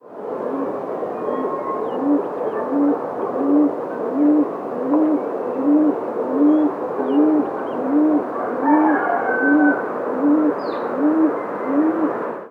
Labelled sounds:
Rock Dove (Columba livia)
- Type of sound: song
- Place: Xalapa Enríquez, Xalapa, Veracruz, Mexico
- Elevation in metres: 1400
- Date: 2016-08-21 17:00
- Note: Urban area. Code: ELHAYA3002Columba_livia